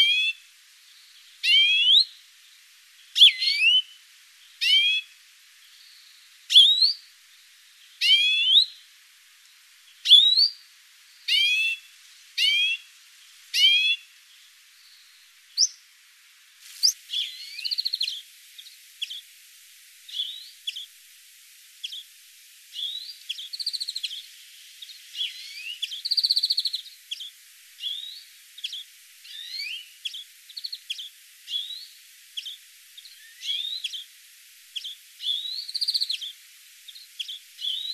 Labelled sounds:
European Greenfinch (Chloris chloris)